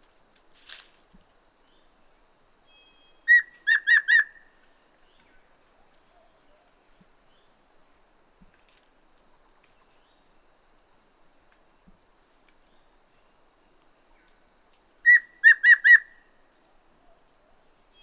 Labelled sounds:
Bay Antpitta (Grallaria capitalis)
- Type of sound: song